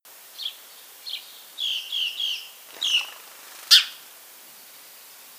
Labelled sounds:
House Sparrow (Passer domesticus)
- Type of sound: alarm call
- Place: Arnhem, Arnhem, Gelderland, Netherlands
- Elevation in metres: 10
- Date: 2016-07-23 08:10
- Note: Loud and Clear, after alarm the Sparrows fly (audible) quickly away